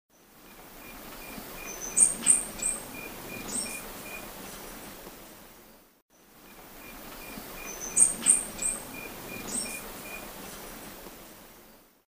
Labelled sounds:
Star-chested Treerunner (Margarornis stellatus)
- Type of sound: flight call
- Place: Esmeraldas: San Vicente Alto, Cordillera de Lachas, Cotacachi-Cayapas Ecological Reserve, Ecuador
- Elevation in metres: 1825
- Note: Moore et al. 2013: Bird Sounds of Ecuador DVD Pair in a mixed-species flock. Looped once